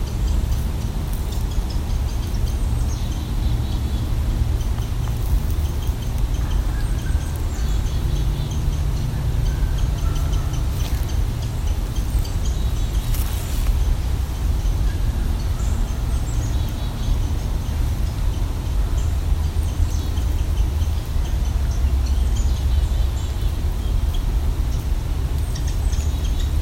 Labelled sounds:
Winter Wren (Troglodytes hiemalis)
- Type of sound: call